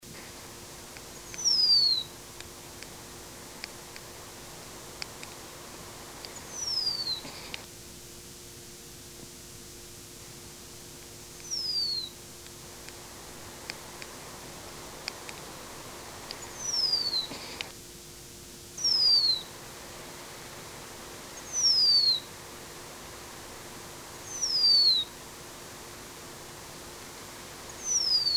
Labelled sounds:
Chestnut-bellied Mountain Tanager (Dubusia castaneoventris)
- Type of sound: song
- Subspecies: peruviana
- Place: Huánuco: Bosque Unchog, Peru
- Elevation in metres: 3500
- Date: 1983-11-17
- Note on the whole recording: First cut natural, last after playback